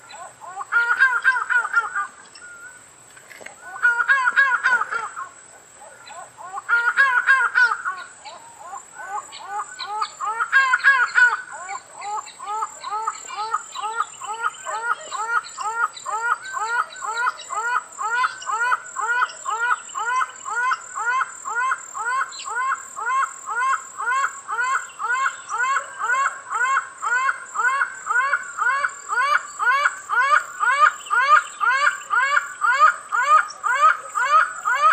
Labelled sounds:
Laughing Falcon (Herpetotheres cachinnans)
- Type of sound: duet, song
- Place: Reserva do Setor Sítio de Recreio Caraíbas-Goiânia, Goiás, Brazil
- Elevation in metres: 750
- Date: 2022-04-16 16:55